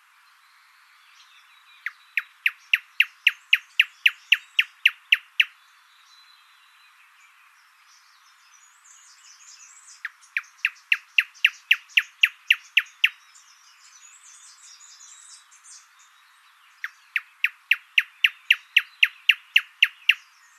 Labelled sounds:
Elegant Crescentchest (Melanopareia elegans)
- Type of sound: song